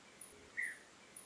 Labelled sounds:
Olivaceous Elaenia (Elaenia mesoleuca)
- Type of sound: call
- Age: adult
- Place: Parque Estadual Altamiro de Moura Pacheco, Goianápolis, Goiás, Brazil
- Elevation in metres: 800
- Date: 2022-08-19 8:10